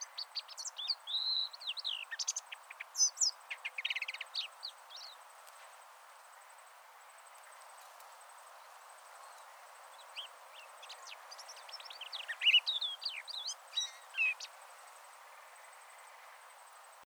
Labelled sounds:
Silvereye (Zosterops lateralis)